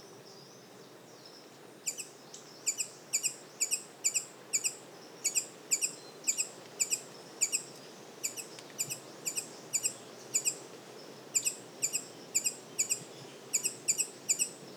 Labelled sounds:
Versicolored Emerald (Chrysuronia versicolor)
- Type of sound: song